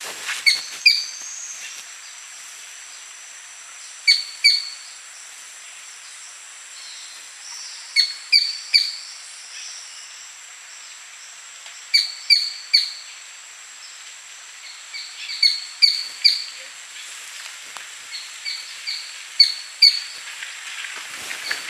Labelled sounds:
Western Woodhaunter (Automolus virgatus)
- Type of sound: song
- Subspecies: virgatus
- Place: Las Esquinas Rainforest Lodge, Puntarenas, Costa Rica
- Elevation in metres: 260
- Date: 2017-09-20 7:45
- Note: 2 birds calling. Filters added to recording to rid of environment noise